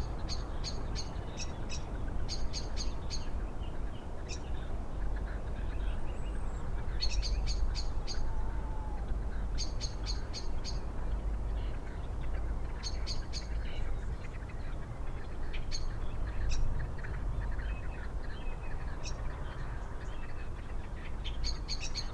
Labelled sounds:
Common Blackbird (Turdus merula)